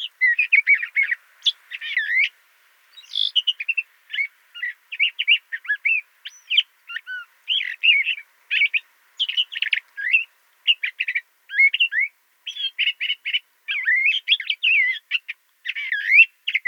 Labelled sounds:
LeConte's Thrasher (Toxostoma lecontei)
- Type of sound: song